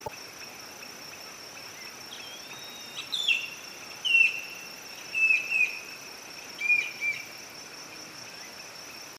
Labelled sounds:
White-throated Woodcreeper (Xiphocolaptes albicollis)
- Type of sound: song
- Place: Urussanga, Santa Catarina, Brazil
- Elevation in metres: 60
- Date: 2012-03-16 17:00